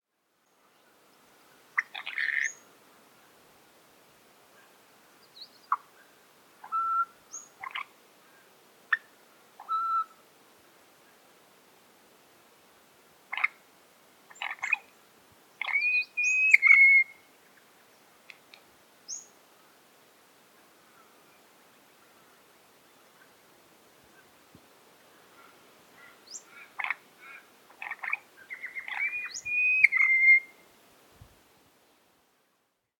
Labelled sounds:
Spiny-cheeked Honeyeater (Acanthagenys rufogularis)
- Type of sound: song
- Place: Monarto Woodlands, The Rural City of Murray Bridge, South Australia, Australia
- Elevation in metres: 200
- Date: 2021-05-09 12:06